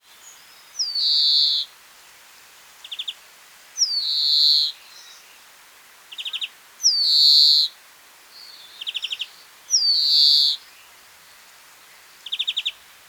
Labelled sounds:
European Greenfinch (Chloris chloris)
- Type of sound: song
- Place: Hesse (near Frankfurt am Main), Darmstadt, Hessen, Germany
- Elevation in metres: 100
- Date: 2017-05-25 12:00